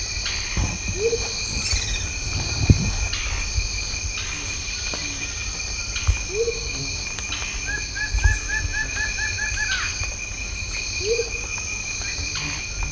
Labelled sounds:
Amazonian Motmot (Momotus momota)
- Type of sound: call
- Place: Cocha Cashu Biological Station, Manu National Park, Peru
- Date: 2001-09-09
- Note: series of three calls. Habitat: Evergreen lowland forest, Flood plain forest. Ref: CC6B537